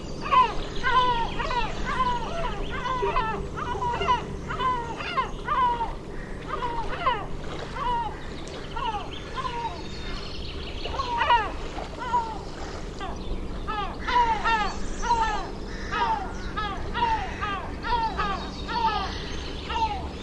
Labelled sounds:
Yellow-legged Gull (Larus michahellis)
- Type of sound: call